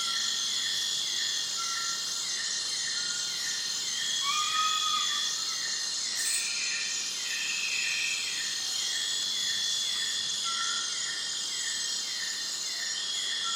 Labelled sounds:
Buffy Fish Owl (Ketupa ketupu)
- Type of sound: call